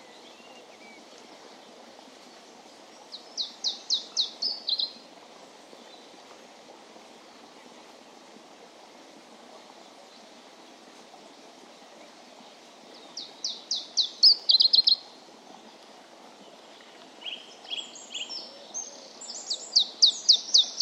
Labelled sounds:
Iberian Chiffchaff (Phylloscopus ibericus)
- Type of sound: song